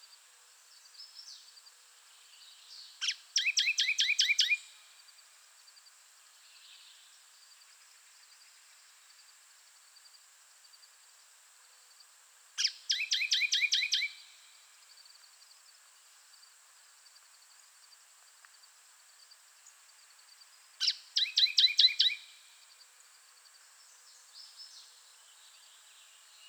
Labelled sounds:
Canyon Towhee (Melozone fusca)
- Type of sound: song